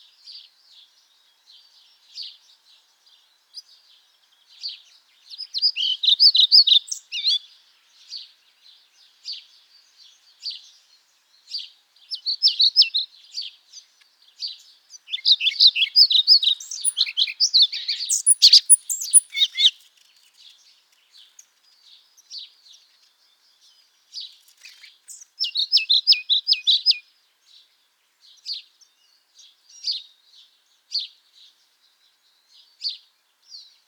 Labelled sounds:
European Pied Flycatcher (Ficedula hypoleuca)
- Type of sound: song